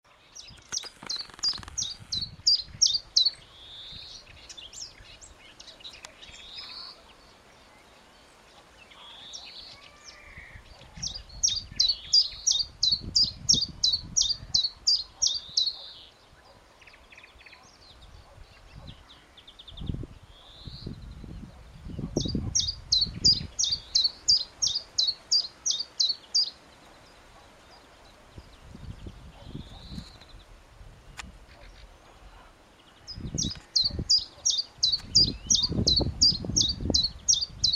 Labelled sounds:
Common Chiffchaff (Phylloscopus collybita)
- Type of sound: song
- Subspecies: collybita
- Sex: male
- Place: Toky, Pidvolochys'kyi district, Ternopil's'ka oblast, Ukraine
- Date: 2017-05-02 10:36